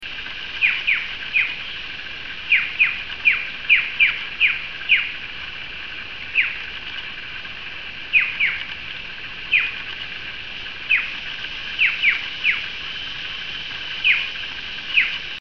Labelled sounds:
Black-chested Jay (Cyanocorax affinis)
- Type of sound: call
- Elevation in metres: 1310
- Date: 2012-03-04 10:02